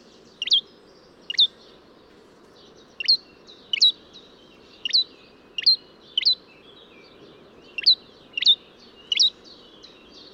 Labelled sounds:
Marsh Warbler (Acrocephalus palustris)
- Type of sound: song